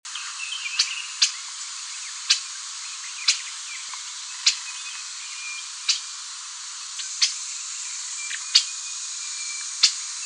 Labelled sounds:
Holub's Golden Weaver (Ploceus xanthops)
- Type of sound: call
- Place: Del Monte Estate (south), Thika, Kenya
- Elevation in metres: 1350
- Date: 2014-11-11 11:30